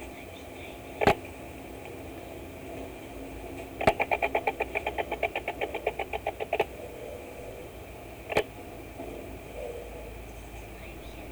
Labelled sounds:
Poecilimon martinae